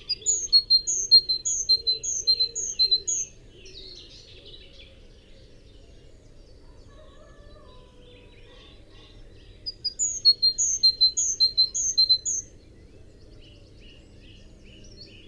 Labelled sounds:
Great Tit (Parus major)